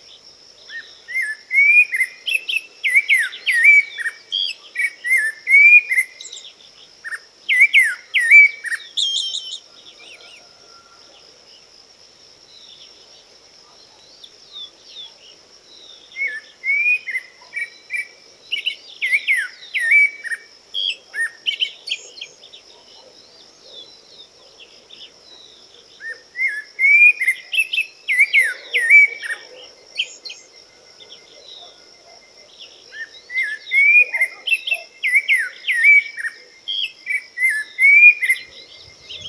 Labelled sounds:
Rufous-bellied Thrush (Turdus rufiventris)
- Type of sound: song